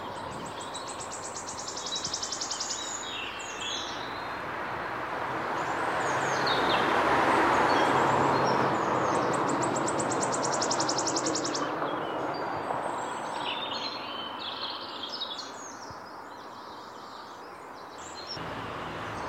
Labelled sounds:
Wood Warbler (Phylloscopus sibilatrix)
- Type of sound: song
- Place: Bradford District (near Harden), West Yorkshire, England, United Kingdom
- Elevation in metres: 220
- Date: 2015-04-26 10:45
- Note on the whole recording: No filtering or noise removal but I did crop the sound file to make it shorter